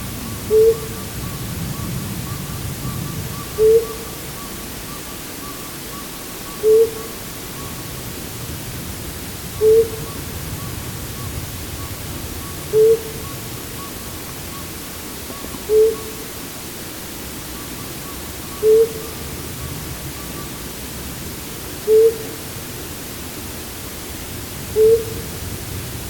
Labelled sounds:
Flammulated Owl (Psiloscops flammeolus)
- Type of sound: song
- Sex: male
- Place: Angeles Crest Highway, Cedar Spring Gate, San Gabriel Mountains, Los Angeles County, California, United States
- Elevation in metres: 2000
- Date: 2018-05-08 22:03
- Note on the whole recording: Hoots from two male flammulated owls (one in the foreground and the other in the background) and toots from a northern saw-whet owl (also in the background). All vocalizations spontaneous. Recorded in an open forest with Jeffrey pine, white fir, sugar pine, and canyon live oak. Equipment: Sony PCM-M10 recorder, Sennheiser ME62 microphone, and a Telinga 0.56 m parabolic dish mounted on a tripod. Edits: trimmed and normalized to -3 dB